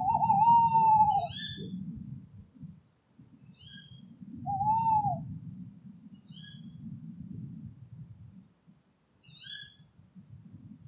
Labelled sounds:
Tawny Owl (Strix aluco)